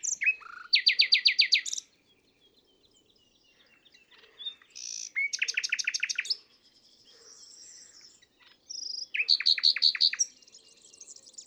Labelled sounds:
Common Nightingale (Luscinia megarhynchos)
- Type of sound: song